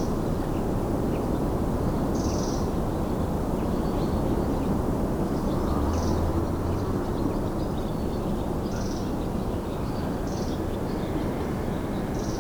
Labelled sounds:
Red-breasted Flycatcher (Ficedula parva)
- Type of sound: call